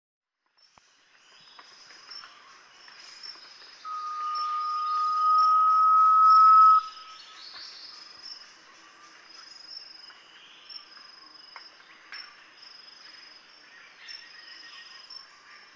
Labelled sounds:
Black-crowned Pitta (Erythropitta ussheri)
- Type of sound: song
- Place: Danum Valley, Sabah, Borneo, Malaysia
- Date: 2017-02-17 07:30